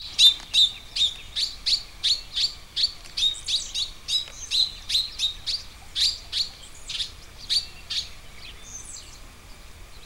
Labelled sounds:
Pale Baywing (Agelaioides fringillarius)
- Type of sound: call
- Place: Salgueiro area, Pernambuco, Brazil
- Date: 2004-01-28 14:00
- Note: ID certainty 100%. (Archiv. tape 303 side B track 13 seq. A)